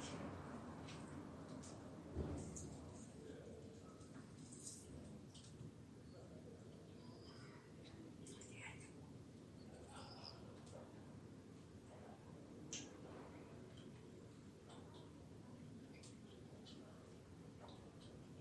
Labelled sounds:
Common Swift (Apus apus)
- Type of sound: duet